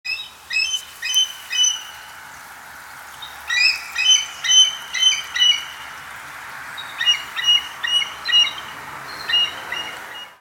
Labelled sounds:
Bald Eagle (Haliaeetus leucocephalus)
- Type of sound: call
- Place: Port Townsend, Jefferson County, Washington, United States
- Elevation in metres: 20
- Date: 2021-12-17 14:30